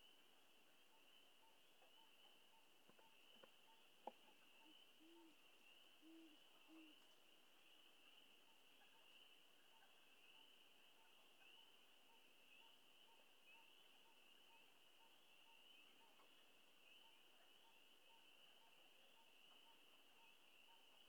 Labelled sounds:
Northern Saw-whet Owl (Aegolius acadicus)
- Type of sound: song